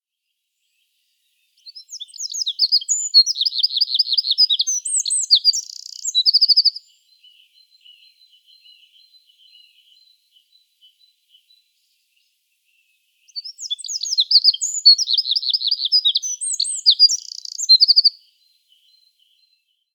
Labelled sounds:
Eurasian Wren (Troglodytes troglodytes)
- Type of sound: song
- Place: Heide-Ruesdorf, Dithmarschen, Schleswig-Holstein, Germany
- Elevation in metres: 7
- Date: 2011-03-25